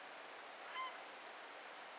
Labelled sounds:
Grey Heron (Ardea cinerea)
- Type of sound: nocturnal flight call
- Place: Augan, Morbihan, Bretagne, France
- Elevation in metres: 90
- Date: 2020-04-05 01:30